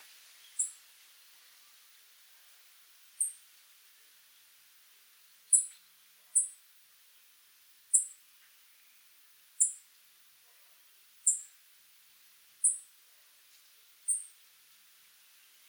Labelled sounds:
Bananaquit (Coereba flaveola)
- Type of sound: call
- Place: Curaçao, Netherlands
- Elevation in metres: 10
- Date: 2019-05-15 07:00